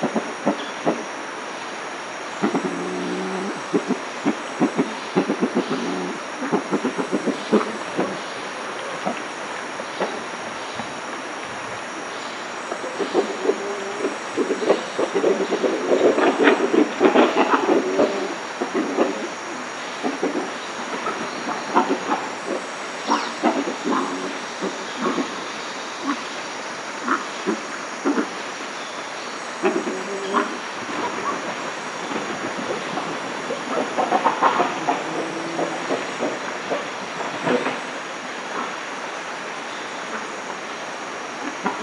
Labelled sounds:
Great Curassow (Crax rubra)